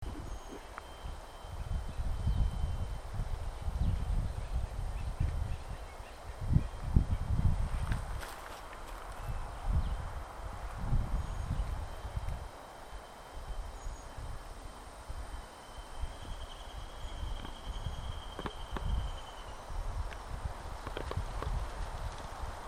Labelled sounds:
Northern Flicker (Colaptes auratus)
- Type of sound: song
- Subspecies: mexicanoides
- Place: Parque Nacional Montaña de Celaque, Departamento de Lempira, Honduras
- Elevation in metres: 1400
- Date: 2017-04-29 08:00